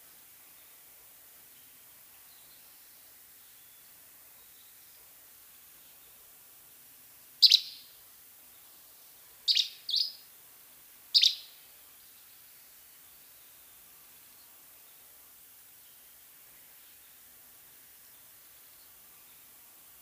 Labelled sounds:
American Grey Flycatcher (Empidonax wrightii)
- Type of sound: song